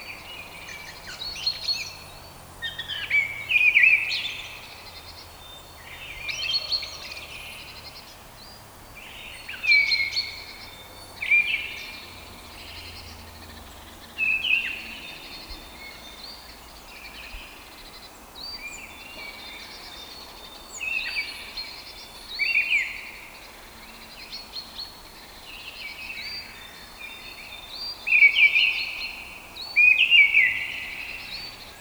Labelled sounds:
Mistle Thrush (Turdus viscivorus)
- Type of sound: song